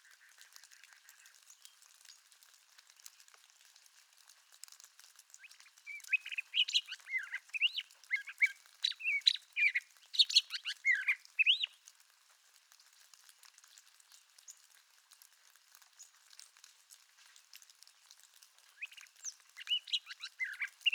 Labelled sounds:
Curve-billed Thrasher (Toxostoma curvirostre)
- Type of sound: song